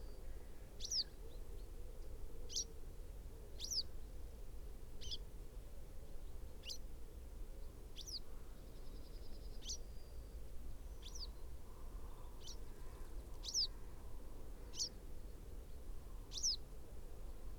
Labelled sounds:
Western Yellow Wagtail (Motacilla flava)